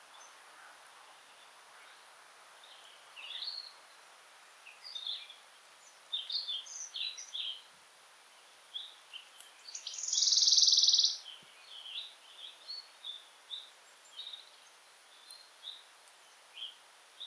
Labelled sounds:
Western Bonelli's Warbler (Phylloscopus bonelli)
- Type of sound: song